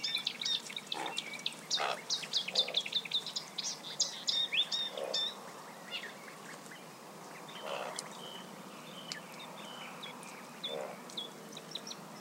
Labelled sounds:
Northern Raven (Corvus corax)
- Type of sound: call